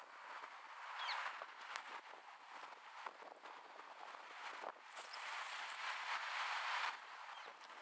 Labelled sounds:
Rose-ringed Parakeet (Psittacula krameri)
- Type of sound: flight call
- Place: Sidestrand, Norfolk, England, United Kingdom
- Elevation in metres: 40
- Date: 2021-09-09 08:30